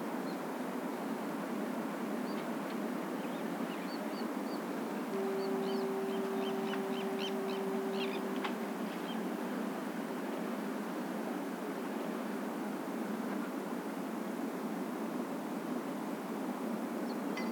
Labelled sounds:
Elegant Tern (Thalasseus elegans)
- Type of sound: call